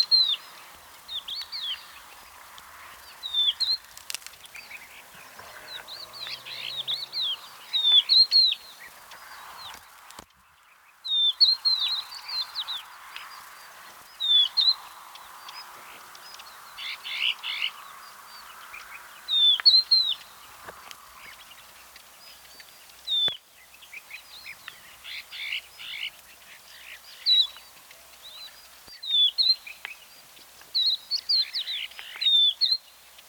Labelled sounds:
Crested Lark (Galerida cristata)